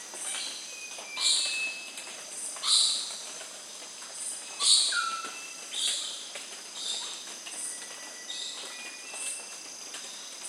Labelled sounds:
Banded Yellow Robin (Gennaeodryas placens)